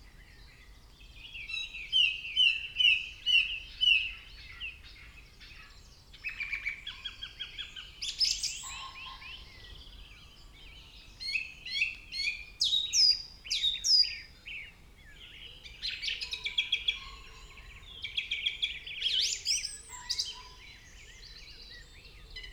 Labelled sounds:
Song Thrush (Turdus philomelos)
- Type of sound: song